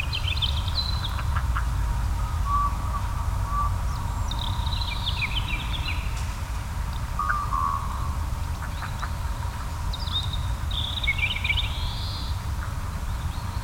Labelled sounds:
Common Merganser (Mergus merganser)
- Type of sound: song